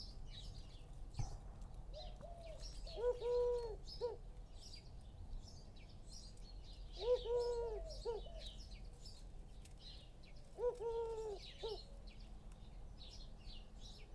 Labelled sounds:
Eurasian Collared Dove (Streptopelia decaocto)